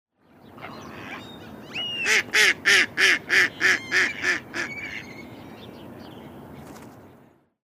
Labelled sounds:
Mallard (Anas platyrhynchos)
- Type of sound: call
- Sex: female
- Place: Gilbert Water Ranch/Riparian Preserve, Maricopa County, Arizona, United States
- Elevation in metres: 380
- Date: 2018-01-12 12:30